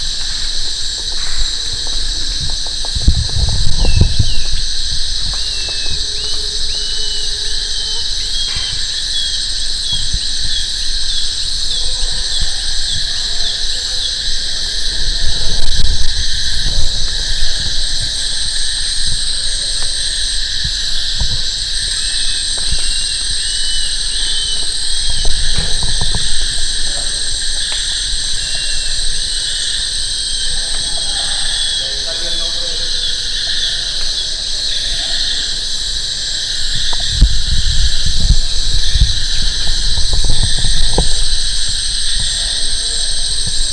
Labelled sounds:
Grey Antwren (Myrmotherula menetriesii)
- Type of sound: song
- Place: Amazonas, La Pedrera, Resguardo Indígena de Camaritagua, Colombia
- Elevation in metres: 110
- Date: 2017-05-07 13:30
- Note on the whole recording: Grabación al interior de bosque maduro